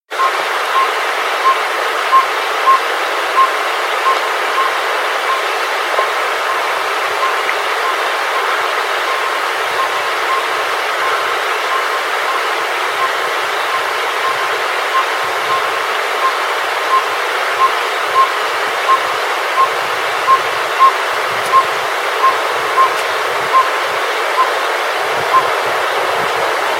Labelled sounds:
Mountain Pygmy Owl (Glaucidium gnoma)
- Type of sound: song
- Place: East Divide Trail mailbox camp on saddle between Paddy's River and High Creek, Galiuro Mountains, Graham County, Arizona, United States
- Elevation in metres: 2100
- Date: 2015-05-01 19:00
- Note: Amplification, high and low-pass filters used in Audacity